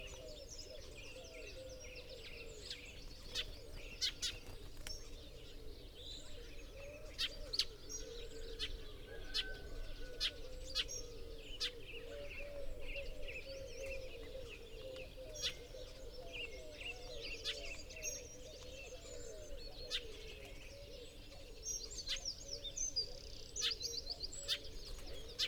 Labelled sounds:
Eurasian Tree Sparrow (Passer montanus)
- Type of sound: call
- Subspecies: montanus
- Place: Ryedale District, (near Helperthorpe), North Yorkshire, England, United Kingdom
- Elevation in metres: 80
- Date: 2021-02-21 07:06